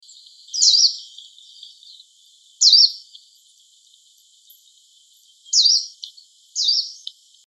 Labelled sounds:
Swinhoe's White-eye (Zosterops simplex)
- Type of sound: call
- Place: Shenzhen, Guangdong, China
- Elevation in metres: 130
- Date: 2022-01-04 17:07